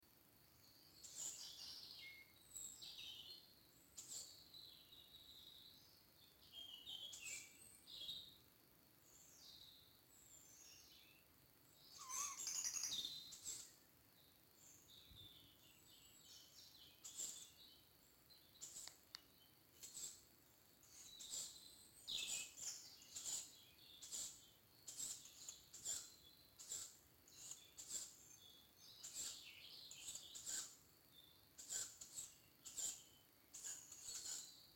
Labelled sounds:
Tawny Owl (Strix aluco)
- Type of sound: begging call, flight call
- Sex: female, male
- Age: adult, juvenile
- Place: Arrondissement de Brive-la-Gaillarde (near Albignac), Correze, Nouvelle-Aquitaine, France
- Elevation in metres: 360
- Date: 2022-05-20 22:00
- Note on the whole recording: Recording not modified. Recorded in the chestnut forest. Two juvenile tawny owl is begging on a chestnut tree and being fed by the parent